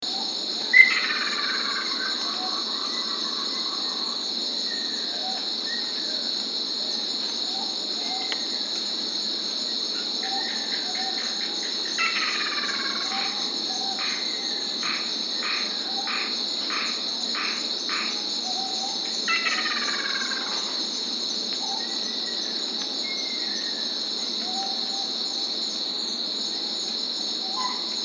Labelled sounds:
Ruddy Kingfisher (Halcyon coromanda)
- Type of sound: song
- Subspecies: bangsi
- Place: Ishigaki, Okinawa Prefecture, Japan
- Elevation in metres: 90
- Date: 2013-06-12 05:18